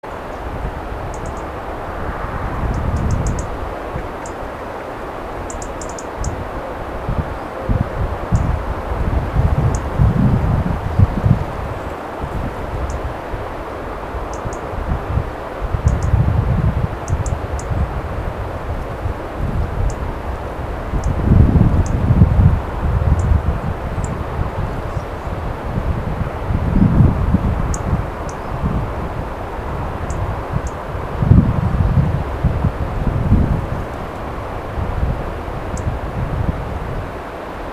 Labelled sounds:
European Robin (Erithacus rubecula)
- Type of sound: alarm call
- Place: Elbrusskiy rayon, Kabardino-Balkarskaya Republits, Russian Federation
- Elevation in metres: 1500
- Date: 2016-10-13 08:00